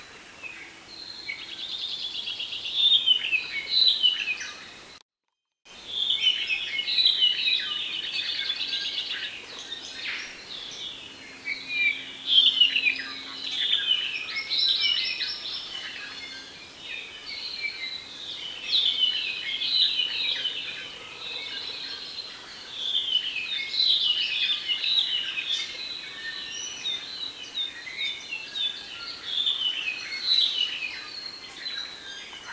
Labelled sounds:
Hawaii Creeper (Loxops mana)
- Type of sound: song
- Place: Kipuka Ahiu, Powerline Road, Station 26-1, Hawaii County, Hawaii, United States
- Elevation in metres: 1800
- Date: 2019-01-16 15:08